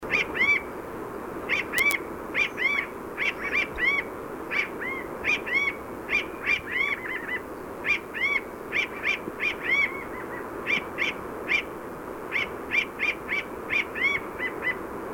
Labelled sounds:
Northern Mountain Cacique (Cacicus leucoramphus)
- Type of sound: call
- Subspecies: leucoramphus
- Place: Napo: Río Maspa Chico, Ecuador
- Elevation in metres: 2450
- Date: 1990-08-29